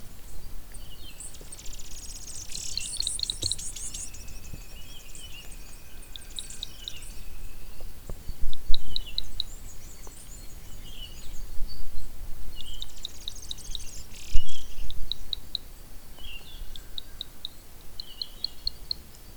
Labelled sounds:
Bolivian Brushfinch (Atlapetes rufinucha)
- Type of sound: song
- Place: Cotapata, La Paz, BO, Bolivia
- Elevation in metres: 3100
- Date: 2005-12-01 06:40
- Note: Habitat: Cloudforest. Weather: Clear. Perch height: 3m. Distance to observer: 1m. Id-ed by: Sight. Sex of main vocalizer: ?. Number vocalizing: 1